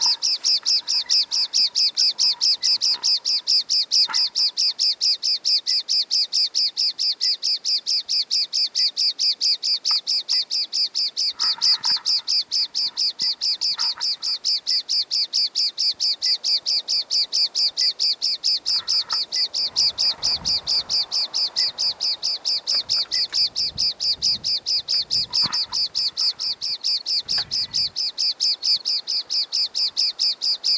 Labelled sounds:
Rufous-eared Warbler (Malcorus pectoralis)
- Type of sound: call
- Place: Wolmaransstad, Southern DC, North West, South Africa
- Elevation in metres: 1500
- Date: 2018-10-20 09:30
- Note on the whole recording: Dry, almost Karoo-like vegetation